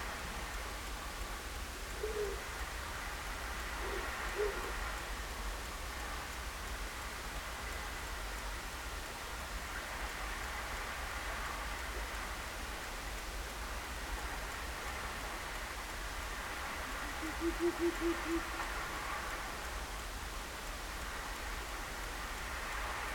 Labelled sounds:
Ural Owl (Strix uralensis)
- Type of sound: song